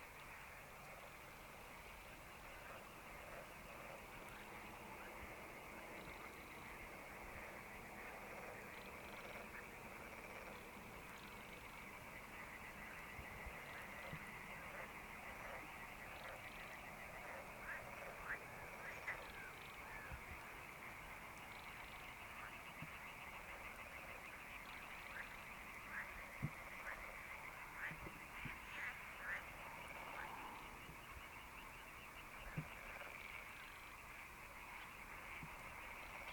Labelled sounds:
Baillon's Crake (Zapornia pusilla)
- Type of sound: song